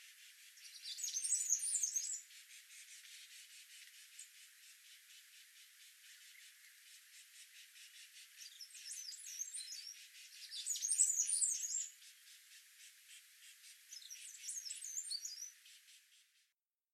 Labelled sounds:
Mountain Wren (Troglodytes solstitialis)
- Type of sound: song
- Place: Cajanuma, Podocarpus NP, Ecuador
- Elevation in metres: 2500
- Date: 2014-12-18 08:30